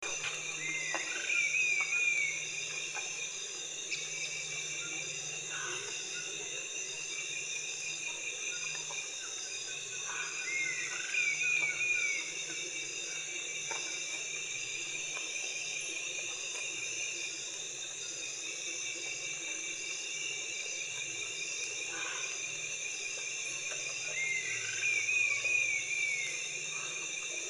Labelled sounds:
Dusky-tailed Flatbill (Ramphotrigon fuscicauda)
- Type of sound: call
- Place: Purus River, Boca do Acre, State of Amazonas, Brazil
- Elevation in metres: 150
- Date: 2016-05-22 06:30
- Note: FCF01749 - Fonoteca Casa da Floresta